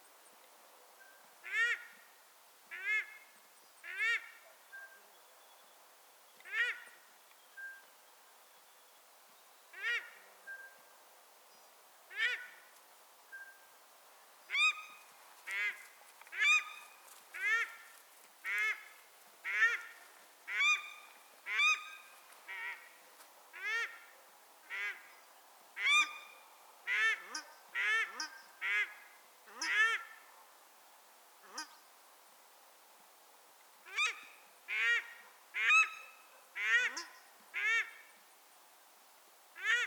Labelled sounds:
Paradise Shelduck (Tadorna variegata)
- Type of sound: call